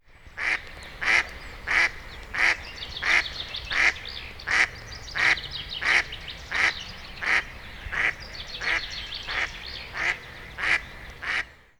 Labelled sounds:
Mallard (Anas platyrhynchos)
- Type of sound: call
- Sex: female
- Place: Park Północny (near Tychy), Tychy, śląskie, Poland
- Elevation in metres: 260
- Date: 2019-03-24 06:30
- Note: City park, ZOOM H1n